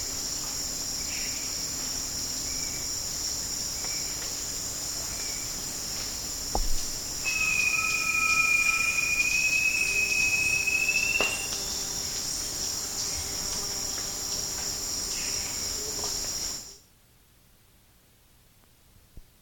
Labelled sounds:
Rufous-capped Antthrush (Formicarius colma)